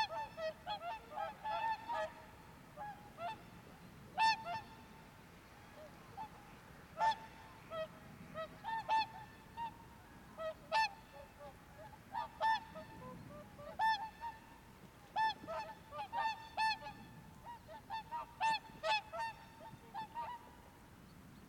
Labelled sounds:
Whooper Swan (Cygnus cygnus)
- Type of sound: call